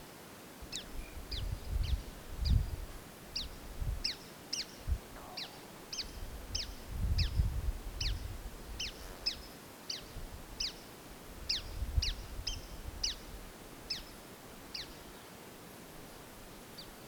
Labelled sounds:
Chaco Earthcreeper (Tarphonomus certhioides)
- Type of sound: alarm call, call
- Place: Reserva Provincial Divisadero Largo, Mendoza, Argentina
- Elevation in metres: 1020
- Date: 2024-03-28 16:48